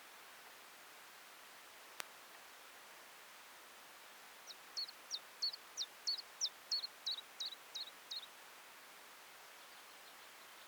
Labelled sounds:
Common Chiffchaff (Phylloscopus collybita)
- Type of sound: song